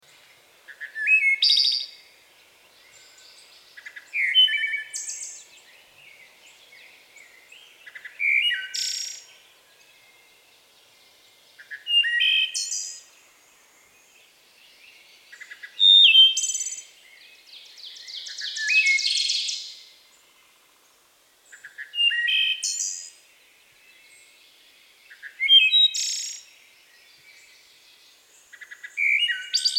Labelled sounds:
Wood Thrush (Hylocichla mustelina)
- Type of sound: song
- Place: Wild River State Park, Chisago County, Minnesota, United States
- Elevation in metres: 260
- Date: 2014-05-10 07:00
- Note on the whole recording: Unseen bird singing from relatively open deciduous woodland. Recorded with Olympus LS-10S and parabolic reflector. Light filtering of low frequencies